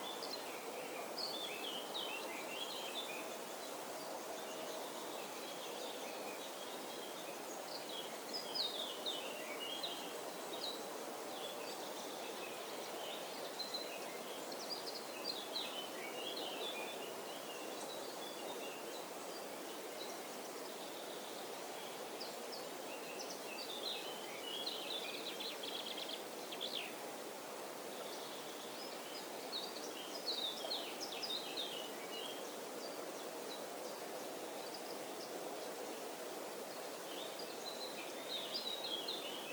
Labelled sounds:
Eurasian Blackcap (Sylvia atricapilla)